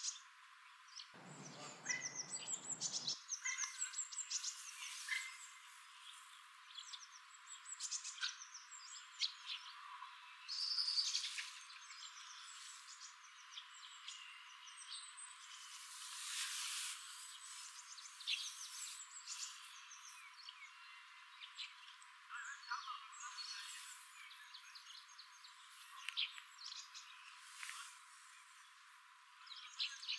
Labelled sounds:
Eurasian Tree Sparrow (Passer montanus)
- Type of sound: call